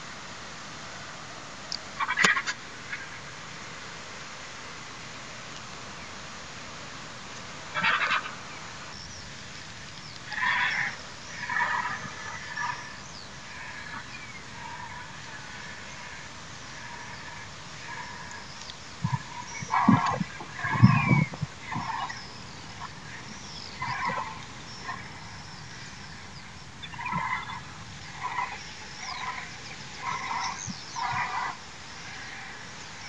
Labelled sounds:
Cape Vulture (Gyps coprotheres)
- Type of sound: call